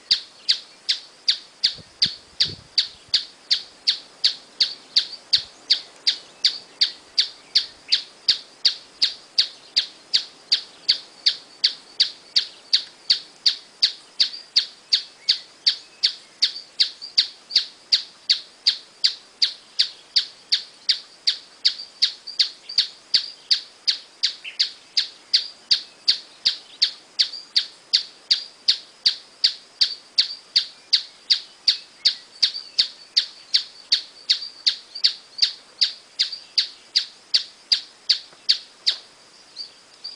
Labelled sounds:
Planalto Tapaculo (Scytalopus pachecoi)
- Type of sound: song